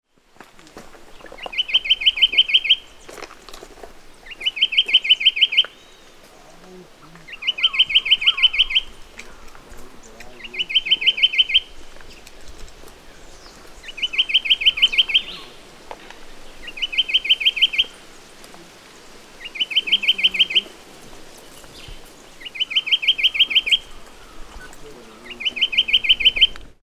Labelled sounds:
Flat-billed Vireo (Vireo nanus)
- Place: Sierra de Bahoruco, Dominican Republic
- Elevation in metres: 900
- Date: 2010-04-30